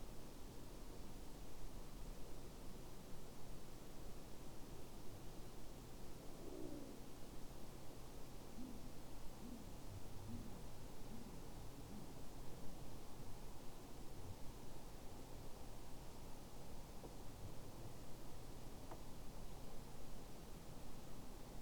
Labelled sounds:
Great Grey Owl (Strix nebulosa)
- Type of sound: song